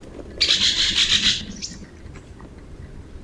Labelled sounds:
Great Spotted Woodpecker (Dendrocopos major)
- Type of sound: alarm call
- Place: Castell'Azzara, Grosseto, Italy
- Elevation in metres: 800
- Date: 2007-08-03 05:00
- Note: The bird is flushed by a flying sparrowhawk